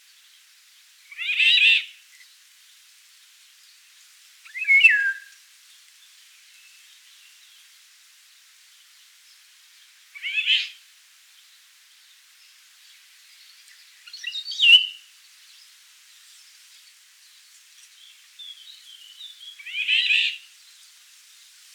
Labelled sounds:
Eurasian Golden Oriole (Oriolus oriolus)